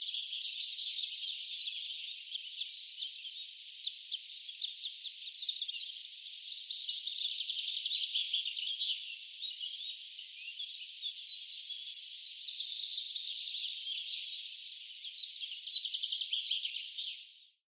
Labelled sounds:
Willow Tit (Poecile montanus)
- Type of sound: song
- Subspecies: rhenanus
- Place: Giswil, Obwalden, Obwalden, Switzerland
- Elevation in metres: 1600
- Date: 2015-06-28 09:00
- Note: This is one of currently only three known contact zones between "rhenanus"- Willow Tit and "montanus"- Willow Tit in Switzerland. Normally, "rhenanus" and "montanus" are quite clearly segregated by habitat and elevation. At this location however, "rhenanus" seems to be the dominant species in the habitat of "montanus"